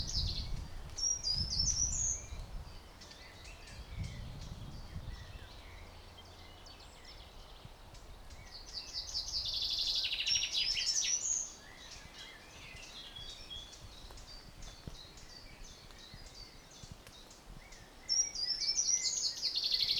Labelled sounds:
Short-toed Treecreeper (Certhia brachydactyla)
- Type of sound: song
- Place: Agneaux, Manche, Normandie, France
- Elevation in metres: 30
- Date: 2020-04-28 09:00